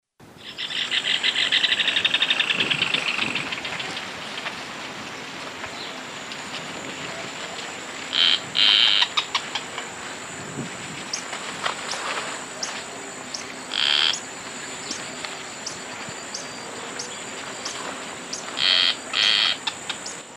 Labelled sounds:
White-bellied Spinetail (Mazaria propinqua)
- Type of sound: call
- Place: Explor Napo lodge (river island), Peru
- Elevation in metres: 120
- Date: 2004-08-14